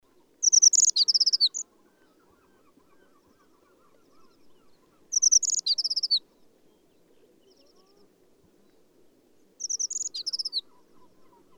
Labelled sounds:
Brown Accentor (Prunella fulvescens)
- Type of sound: song
- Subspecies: mongolica
- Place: Bayankhongorijn Khukh Nuur, Mongolia
- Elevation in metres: 3100
- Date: 2013-05-31 20:54